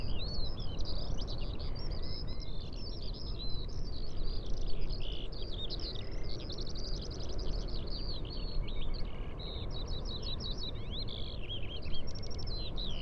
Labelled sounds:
Eurasian Skylark (Alauda arvensis)
- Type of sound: imitation, song
- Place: Coddstown, Wexford, County Wexford, Ireland
- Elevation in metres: 0
- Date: 2022-04-16 08:30